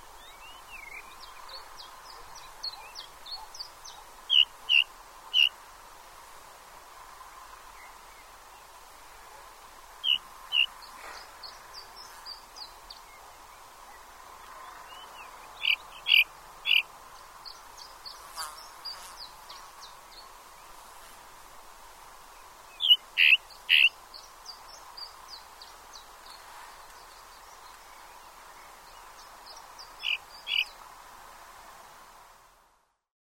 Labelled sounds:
Ring Ouzel (Turdus torquatus)
- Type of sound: call